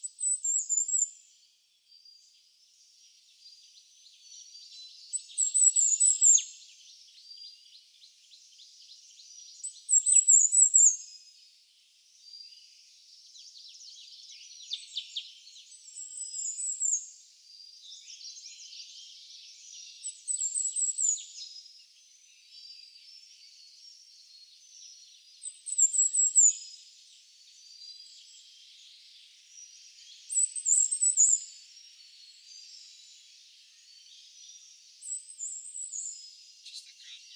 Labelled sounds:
Chestnut-crowned Warbler (Phylloscopus castaniceps)
- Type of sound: song
- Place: Doi Inthanon National Park, Chiang Mai, Thailand
- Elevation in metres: 1600
- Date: 2015-02-21 10:30